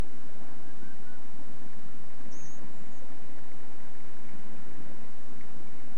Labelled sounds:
Redwing (Turdus iliacus)
- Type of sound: nocturnal flight call
- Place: Ballyvoge, Cork, County Cork, Ireland
- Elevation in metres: 50
- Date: 2021-11-02 04:00